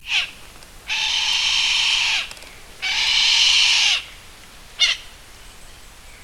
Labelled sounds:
Yellow-headed Caracara (Milvago chimachima)
- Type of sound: ID certainty 100%. (Archiv. tape 176 side B track 33 seq. A)